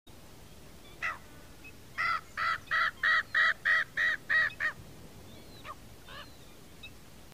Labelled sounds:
Slender-billed Gull (Chroicocephalus genei)
- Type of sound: call
- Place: salinas de bonanza, sanlúcar de barrameda, cádiz, andalucía, Spain
- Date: 2016-06-18